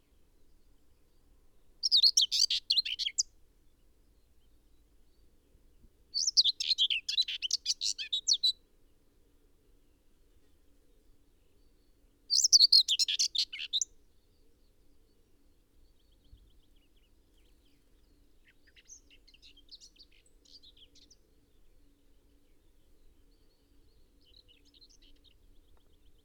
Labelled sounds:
Common Whitethroat (Curruca communis)
- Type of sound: song